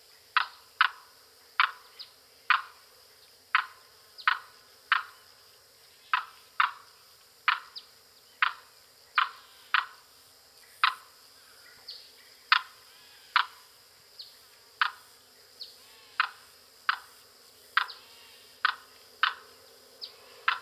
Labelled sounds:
Limpkin (Aramus guarauna)
- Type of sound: call